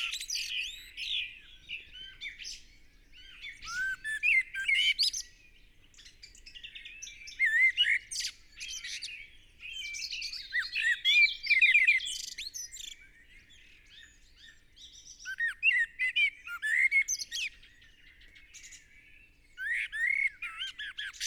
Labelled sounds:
Common Blackbird (Turdus merula)
- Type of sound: song